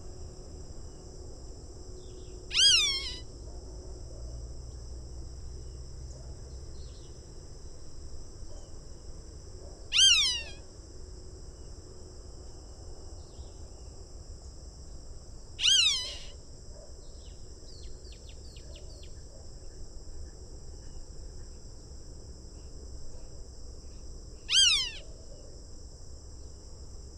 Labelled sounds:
Roadside Hawk (Rupornis magnirostris)
- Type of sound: call